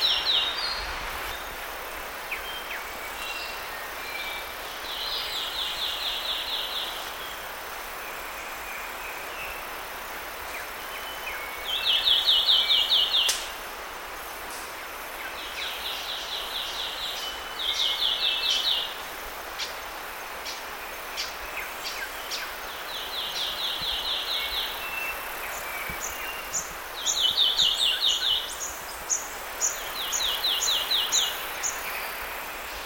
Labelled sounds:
Palawan Tit (Pardaliparus amabilis)
- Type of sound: call